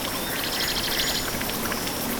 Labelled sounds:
Cinnamon Bracken Warbler (Bradypterus cinnamomeus)
- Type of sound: song
- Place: Rock wall, Chita Forest, southern Udzungwa Scarp (btw Funo and Suni camps), Tanzania
- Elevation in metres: 1348
- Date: 2019-07-09 12:35